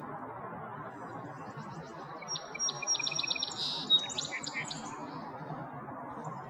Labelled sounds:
Song Sparrow (Melospiza melodia)
- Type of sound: call, song
- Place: High Park, Toronto, Toronto Division, Ontario, Canada
- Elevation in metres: 110
- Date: 2018-07-22 06:30